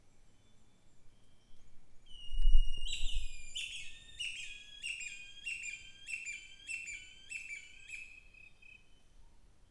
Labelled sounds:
Strong-billed Woodcreeper (Xiphocolaptes promeropirhynchus)
- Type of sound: song
- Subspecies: promeropirhynchus
- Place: Reserva Intillacta, Ecuador
- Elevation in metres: 1800
- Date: 2016-11-21 18:30